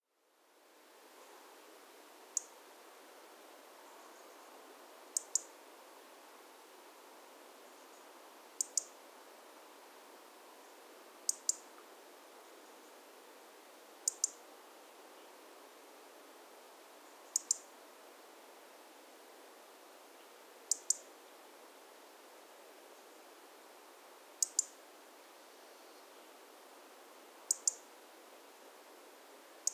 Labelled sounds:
European Robin (Erithacus rubecula)
- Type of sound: call
- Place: Gmina Chełm Śląski (near Chełmek), oświęcimski, małopolskie, Poland
- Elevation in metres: 240
- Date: 2020-08-02 04:47
- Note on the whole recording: The edge of a water reservoir, high pass filter 300 Hz 48 dB, ZOOM H1n